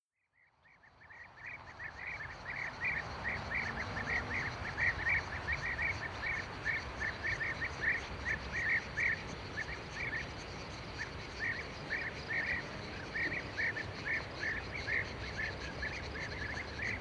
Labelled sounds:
European Bee-eater (Merops apiaster)
- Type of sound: flight call, song
- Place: Achaia, Western Greece, Peloponnisos Dytiki Ellada ke Ionio, Greece
- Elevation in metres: 0
- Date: 2017-08-03 08:35